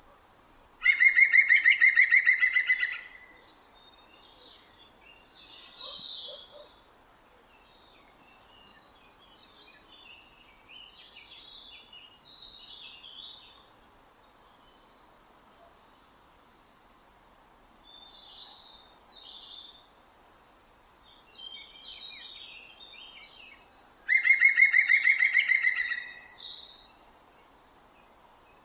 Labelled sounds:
Iberian Green Woodpecker (Picus sharpei)
- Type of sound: song
- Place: Margem do Rio Minho, Vila Nova de Cerveira, Viana do Castelo, Portugal
- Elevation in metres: 0
- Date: 2023-05-27 11:25